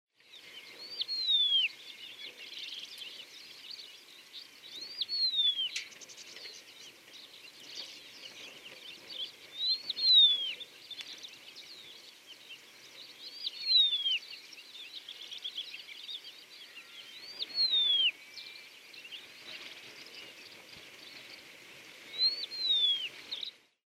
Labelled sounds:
Cape Long-billed Lark (Certhilauda curvirostris)
- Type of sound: song
- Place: Elandsbaai area, Western Cape, South Africa
- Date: 2017-09-24 11:00